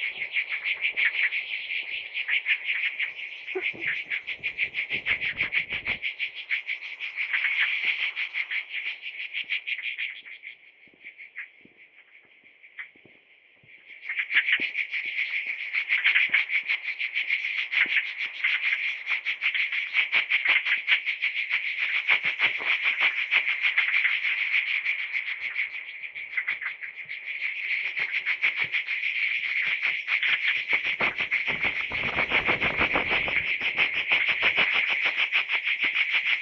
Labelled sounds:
European Roller (Coracias garrulus)